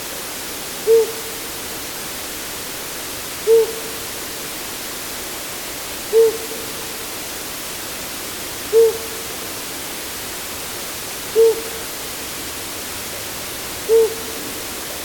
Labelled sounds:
Flammulated Owl (Psiloscops flammeolus)
- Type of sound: song
- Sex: male
- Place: Road 25S17, Greenhorn Mountains, Kern County, California, United States
- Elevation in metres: 2000
- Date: 2018-06-16 00:03
- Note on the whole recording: Recorded 1.9 miles south of Greenhorn Summit in an area with white fir, incense cedar, black oak, and scattered sugar pine and Jeffrey pine. Equipment: Sony PCM-M10 recorder, Sennheiser ME62 microphone, and a Telinga 22 inch parabolic dish mounted on a tripod. This reduced handling noise significantly.. Edits to the file: trimmed and normalized to -3 dB